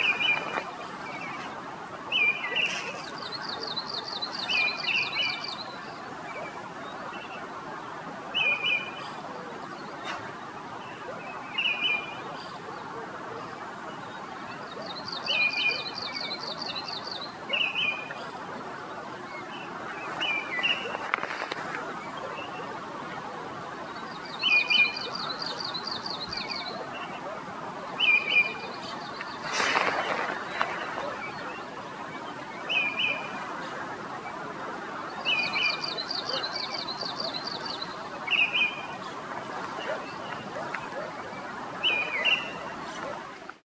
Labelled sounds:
Eyebrowed Thrush (Turdus obscurus)
- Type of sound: song